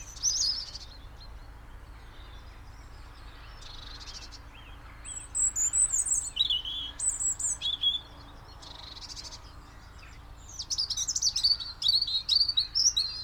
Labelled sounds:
European Robin (Erithacus rubecula)
- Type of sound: song